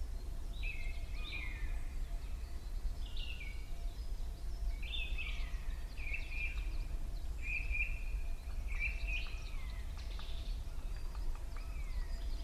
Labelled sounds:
Common Buzzard (Buteo buteo)
- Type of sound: flight call